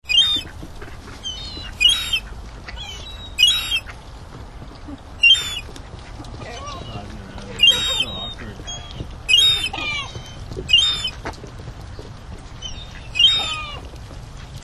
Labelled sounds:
Glaucous-winged Gull (Larus glaucescens)
- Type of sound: begging call
- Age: juvenile
- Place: Swan Lake, Victoria, Vancouver Island, BC, Canada
- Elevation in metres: 60
- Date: 2011-01-03 12:00
- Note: 1st-cycle bird, begging